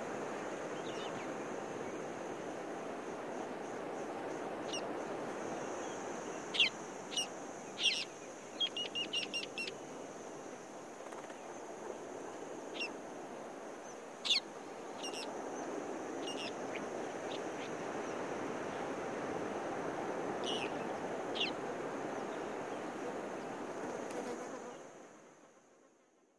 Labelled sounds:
African River Martin (Pseudochelidon eurystomina)